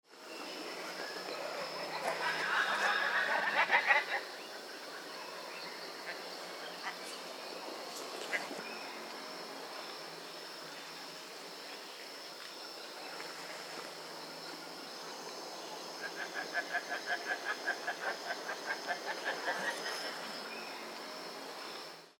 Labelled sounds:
Piping Hornbill (Bycanistes fistulator)
- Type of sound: call
- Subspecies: duboisi
- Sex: male
- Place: Sempaya, Semuliki National Park, Bundibugyo, Western Region, Uganda
- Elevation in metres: 700
- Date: 2015-03-08 07:58
- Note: Two or three individuals vocalizing from different trees. Habitat: secondary evergreen forest, field